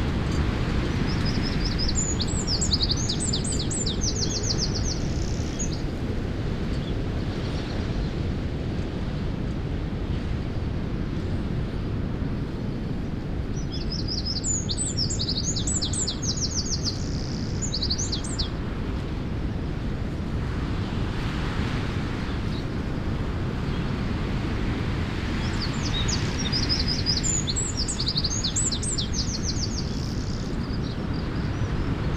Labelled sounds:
Eurasian Wren (Troglodytes troglodytes)
- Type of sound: song